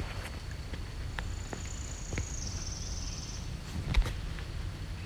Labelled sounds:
Worm-eating Warbler (Helmitheros vermivorum)
- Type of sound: song
- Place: Doncaster State Forest, United States
- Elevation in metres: 30
- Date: 2022-06-11 11:45